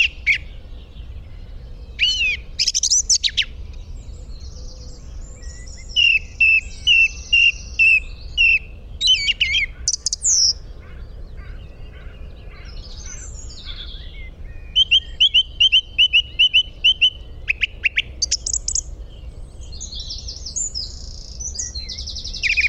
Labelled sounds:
Song Thrush (Turdus philomelos)
- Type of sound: song